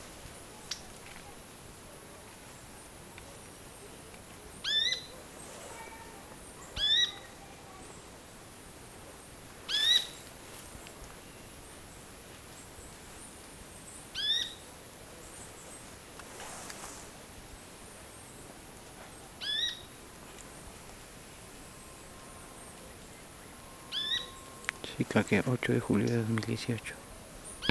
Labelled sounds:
Rufous Spinetail (Synallaxis unirufa)
- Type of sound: song